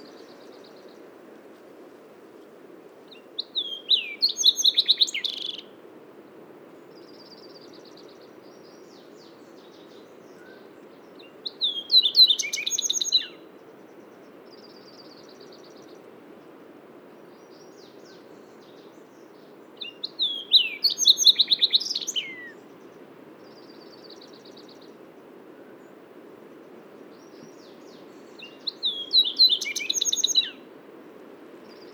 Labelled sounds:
Thick-billed Fox Sparrow (Passerella megarhyncha)
- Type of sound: song